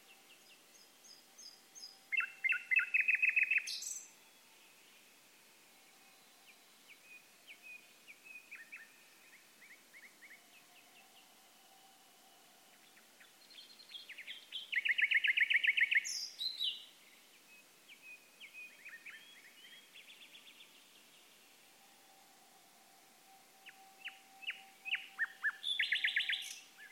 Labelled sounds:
Common Nightingale (Luscinia megarhynchos)
- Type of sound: song